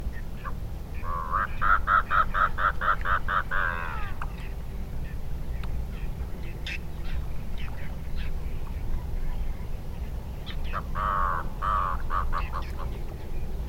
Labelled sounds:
Slender-billed Gull (Chroicocephalus genei)
- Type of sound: call
- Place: Baix Ebre (near Deltebre), Tarragona, Catalonia, Spain
- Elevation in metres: 0
- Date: 2021-05-24 18:00